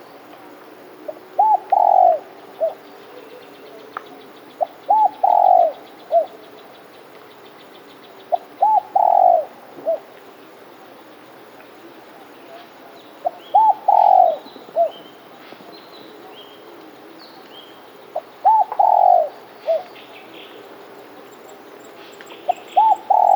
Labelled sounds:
Spotted Dove (Spilopelia chinensis)
- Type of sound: song